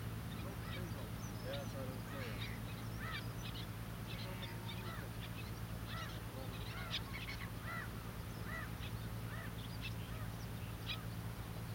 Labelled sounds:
Little Tern (Sternula albifrons)
- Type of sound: call
- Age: adult
- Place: Breskens, Telpost, Netherlands
- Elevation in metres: 10
- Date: 2020-05-07 10:57